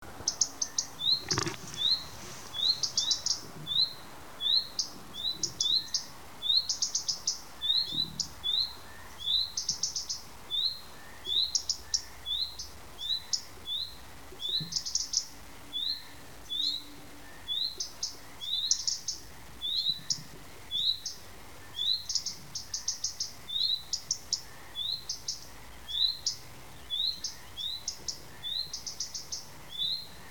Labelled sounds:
Common Redstart (Phoenicurus phoenicurus)
- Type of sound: alarm call
- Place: Fayence, Var, Provence-Alpes-Côte d'Azur, France
- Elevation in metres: 300
- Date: 2021-05-20 21:30
- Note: emerging from a large oak tree at nightfall with a red throat